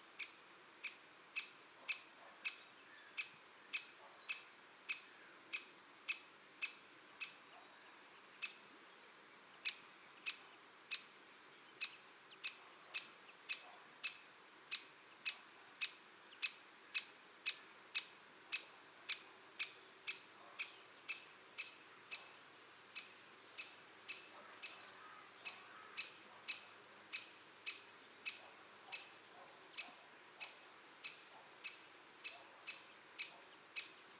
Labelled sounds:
Great Spotted Woodpecker (Dendrocopos major)
- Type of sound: call